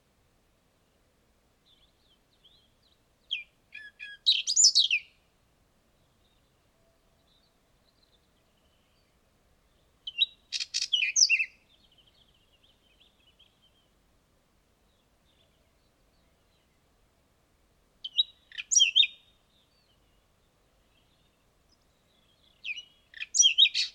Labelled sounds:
Whinchat (Saxicola rubetra)
- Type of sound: song